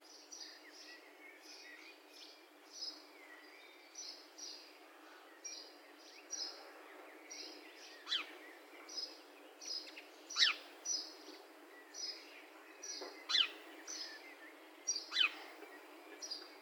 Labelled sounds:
House Sparrow (Passer domesticus)
- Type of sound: alarm call, call, song
- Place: Bobingen / Schwettinger -in Bayern, Germany
- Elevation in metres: 516
- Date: 2021-05-16